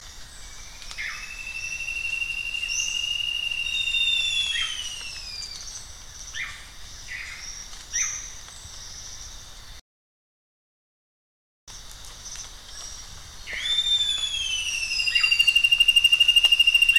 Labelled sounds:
Sharpbill (Oxyruncus cristatus)
- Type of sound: song
- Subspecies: cristatus
- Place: Boa Nova humid area, Bahia, Brazil
- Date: 2004-02-05 07:30
- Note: ID certainty 100%. (Archiv. tape 307 side B track 28 seq. A)